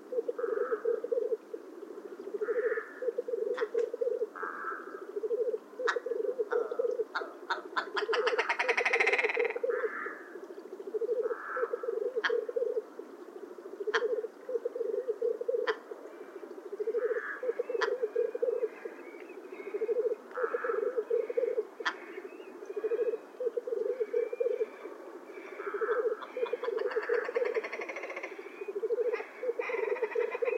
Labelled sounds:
Black Grouse (Lyrurus tetrix)